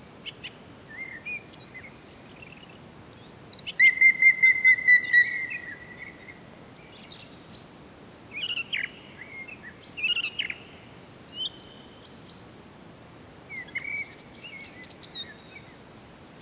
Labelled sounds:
Grey-headed Woodpecker (Picus canus)